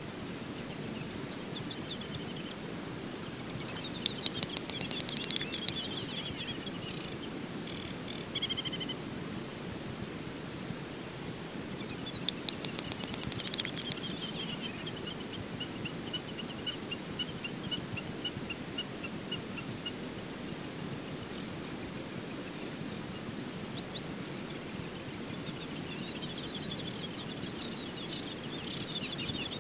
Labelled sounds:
Great Snipe (Gallinago media)
- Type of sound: song